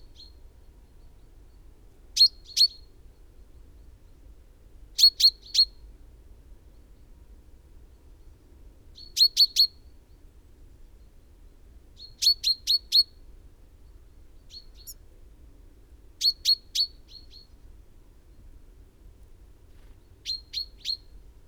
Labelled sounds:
Common Chaffinch (Fringilla coelebs)
- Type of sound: call